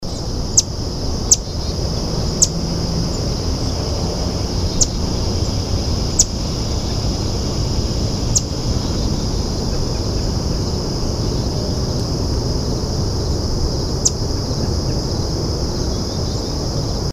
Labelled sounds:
American Redstart (Setophaga ruticilla)
- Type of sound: call
- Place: Palmyra, NJ, United States
- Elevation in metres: 10
- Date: 2007-08-31
- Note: adult male